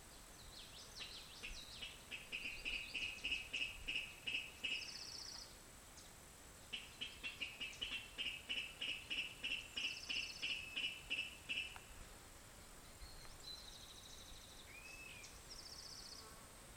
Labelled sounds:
Virginia Rail (Rallus limicola)
- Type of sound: call